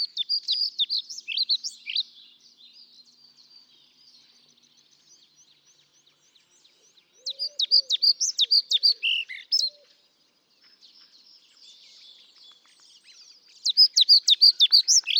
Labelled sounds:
European Pied Flycatcher (Ficedula hypoleuca)
- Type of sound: song